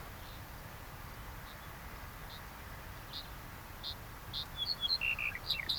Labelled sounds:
Black-headed Bunting (Emberiza melanocephala)
- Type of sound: song
- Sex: male
- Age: adult
- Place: Arrondissement de Saint-Jean-de-Maurienne (near Val-Cenis), Savoie, Auvergne-Rhône-Alpes, France
- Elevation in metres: 1300
- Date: 2022-07-14 08:30